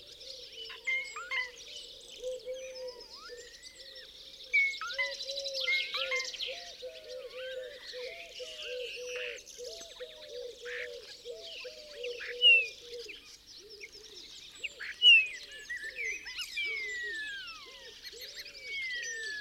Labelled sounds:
Common Starling (Sturnus vulgaris)
- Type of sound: call